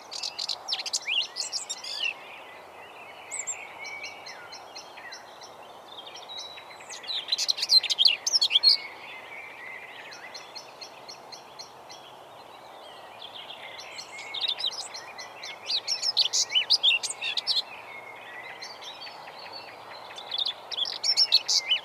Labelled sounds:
Common Whitethroat (Curruca communis)